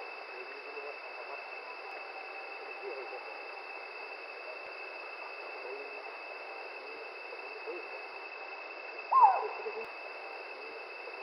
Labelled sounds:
Collared Scops Owl (Otus lettia)
- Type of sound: song